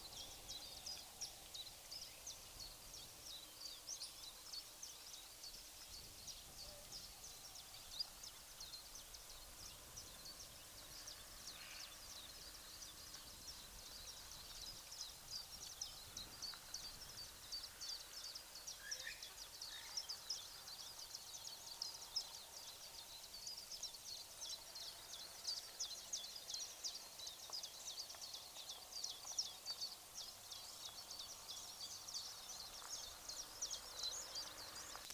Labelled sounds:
Common Chiffchaff (Phylloscopus collybita)